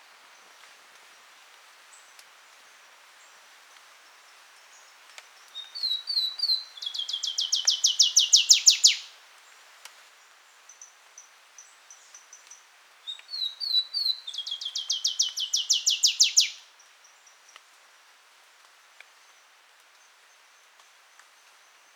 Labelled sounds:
Buff-rumped Warbler (Myiothlypis fulvicauda)
- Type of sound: song